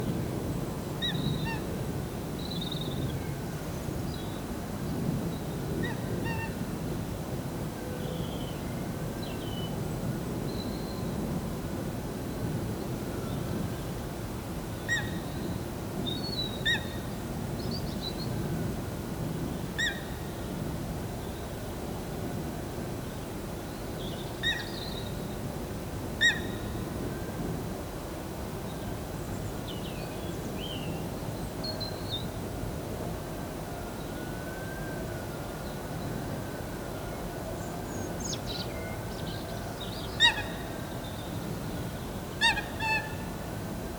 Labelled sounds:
Eurasian Coot (Fulica atra)
- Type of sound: nocturnal flight call
- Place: Massena (near Villeneuve-d'Ascq), Nord, Hauts-de-France, France
- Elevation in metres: 30
- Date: 2024-01-30 04:36